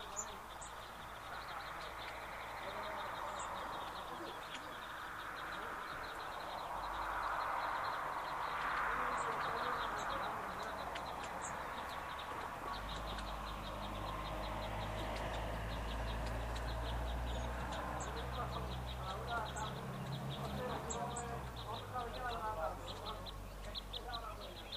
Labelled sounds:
Long-tailed Tit (Aegithalos caudatus)
- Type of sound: call